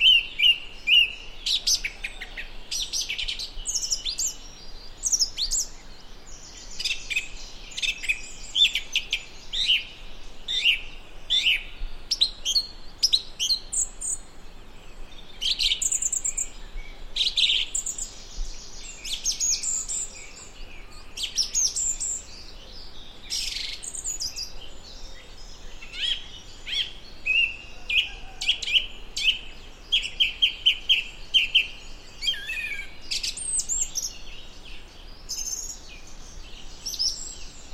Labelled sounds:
Song Thrush (Turdus philomelos)
- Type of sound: song